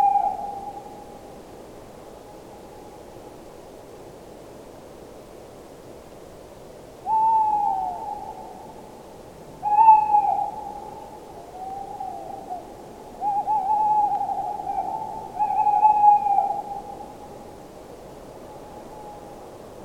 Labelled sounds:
Tawny Owl (Strix aluco)